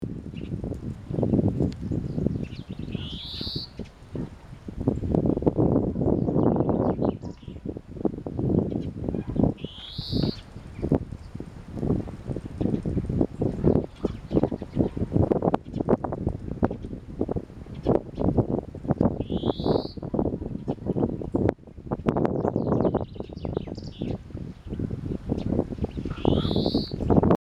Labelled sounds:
European Greenfinch (Chloris chloris)
- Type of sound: song
- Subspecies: chloris
- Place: Toky, Pidvolochys'kyi district, Ternopil's'ka oblast, Ukraine
- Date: 2017-03-21 13:03